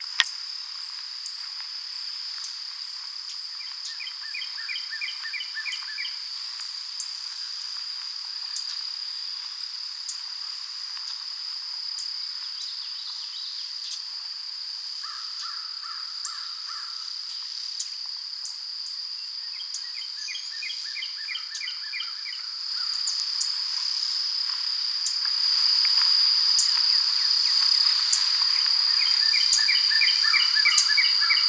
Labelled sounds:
Northern Cardinal (Cardinalis cardinalis)
- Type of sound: song
- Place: New Jersey (near Franklin Township), Somerset County, New Jersey, United States
- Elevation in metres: 30
- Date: 2017-06-16 09:00
- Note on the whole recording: triplet series